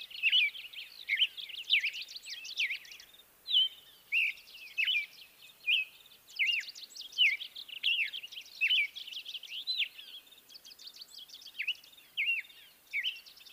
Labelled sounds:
Hepatic Tanager (Piranga hepatica)
- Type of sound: song